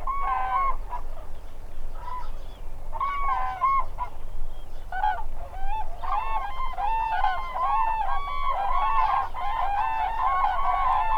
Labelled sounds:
Common Crane (Grus grus)
- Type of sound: call